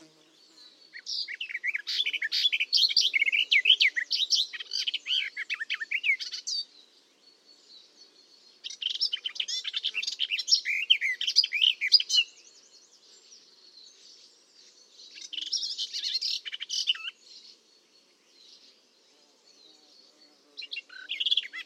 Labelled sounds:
Garden Warbler (Sylvia borin)